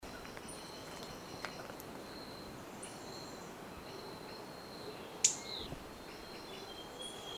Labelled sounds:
Sulphur-rumped Myiobius (Myiobius sulphureipygius)
- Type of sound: call
- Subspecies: aureatus
- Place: Campo Verde, Tumbes, Peru
- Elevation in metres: 550
- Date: 2009-06-16 06:55
- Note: Natural call from a very orangy-breasted bird in understory of humid forest